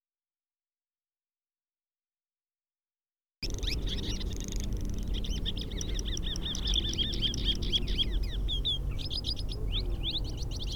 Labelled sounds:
Ethiopian Swallow (Hirundo aethiopica)